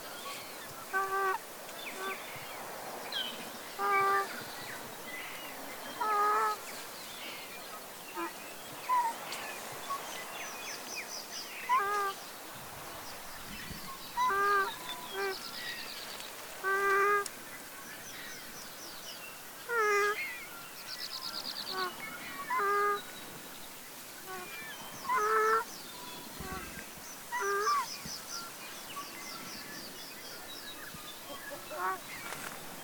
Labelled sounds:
South Island Takahe (Porphyrio hochstetteri)
- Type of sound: call
- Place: Kapiti Island, New Zealand
- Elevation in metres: 130
- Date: 2011-12-11 10:30